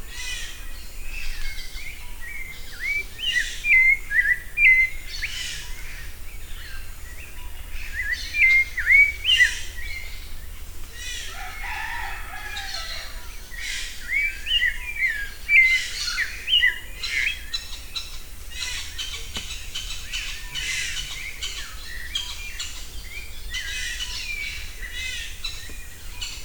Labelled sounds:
Clay-colored Thrush (Turdus grayi)